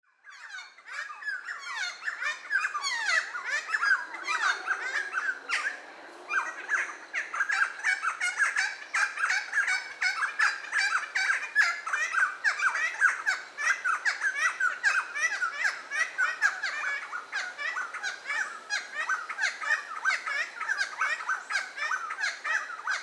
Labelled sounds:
Hornbill Friarbird (Philemon yorki)
- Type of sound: call, song
- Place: Cairns, Queensland, Australia
- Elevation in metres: 0
- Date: 2015-08-14 17:30
- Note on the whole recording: Cairns Botanical Garden. Birds in trees canopy